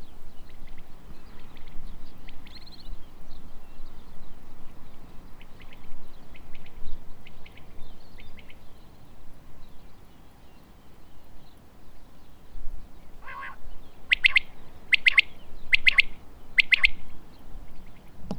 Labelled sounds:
Common Quail (Coturnix coturnix)
- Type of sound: song